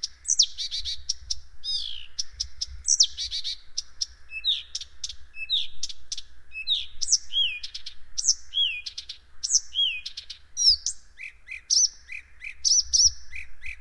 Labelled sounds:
Blyth's Reed Warbler (Acrocephalus dumetorum)